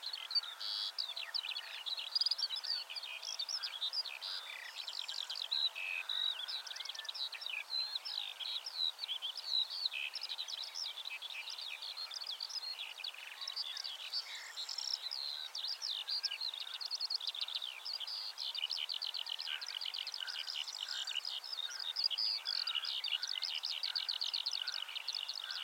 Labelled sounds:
Eurasian Skylark (Alauda arvensis)
- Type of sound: song